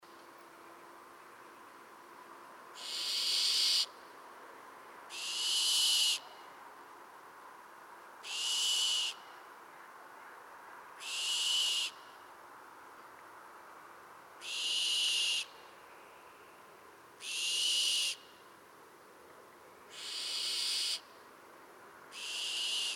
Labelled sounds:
Western Barn Owl (Tyto alba)
- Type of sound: begging call
- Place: Rijmenam Kerk (near Bonheiden), Antwerpen, Vlaanderen, Belgium
- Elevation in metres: 10
- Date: 2020-06-23 23:30